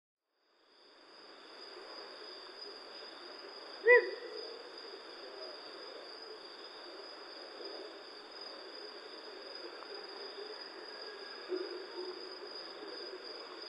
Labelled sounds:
Greyish Eagle-Owl (Bubo cinerascens)
- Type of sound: call
- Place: Simbo resort, Lake Langano, Ethiopia
- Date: 2015-12-08 5:30